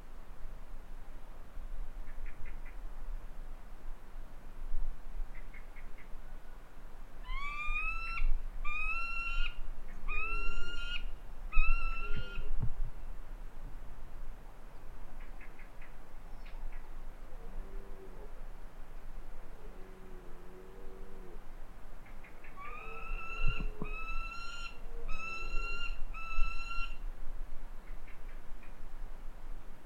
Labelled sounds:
Peregrine Falcon (Falco peregrinus)
- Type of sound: call